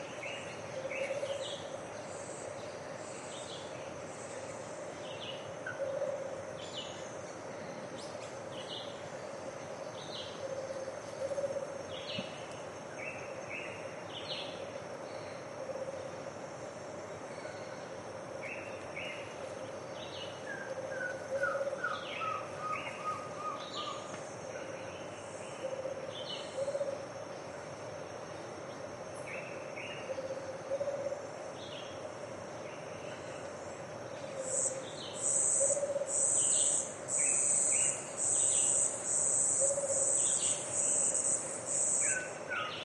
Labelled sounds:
Rufous-capped Motmot (Baryphthengus ruficapillus)
- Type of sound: song